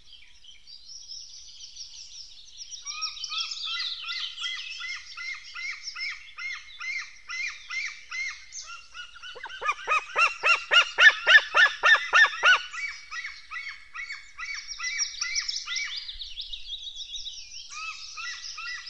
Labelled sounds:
White-tailed Eagle (Haliaeetus albicilla)
- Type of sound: begging call